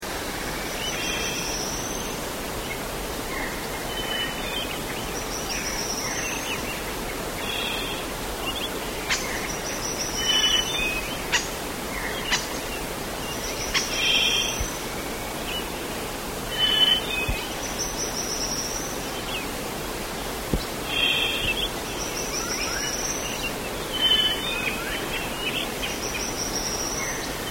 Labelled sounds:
Stripe-crowned Spinetail (Cranioleuca pyrrhophia)
- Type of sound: dawn song?
- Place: Río Achirales, Tariquia, Tarija, Bolivia
- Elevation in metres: 1730
- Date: 1992-10-05 5:35
- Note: Certainty: 95%. Not seen